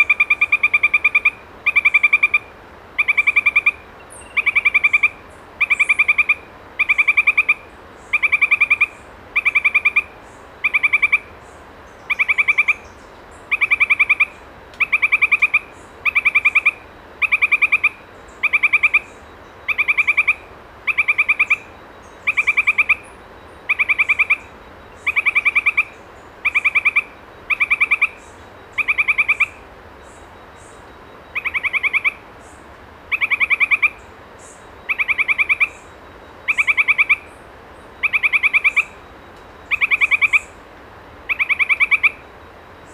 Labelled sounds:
White-crowned Tapaculo (Scytalopus atratus)
- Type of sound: song